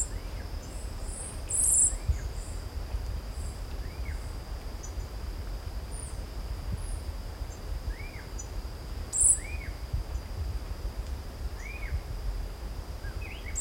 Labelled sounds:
Yellow-whiskered Bush Tanager (Chlorospingus parvirostris)
- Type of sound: call